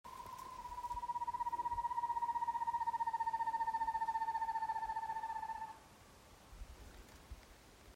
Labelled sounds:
Asian Barred Owlet (Glaucidium cuculoides)
- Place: Shangrao Shi, Jiangxi Sheng, China
- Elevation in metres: 70
- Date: 2021-02-15 12:00